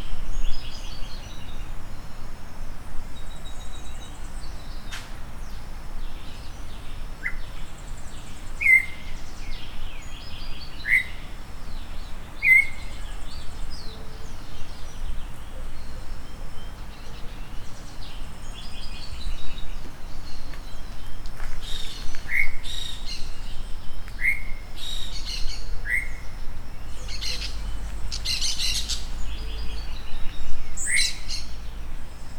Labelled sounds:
Black-striped Sparrow (Arremonops conirostris)
- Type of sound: song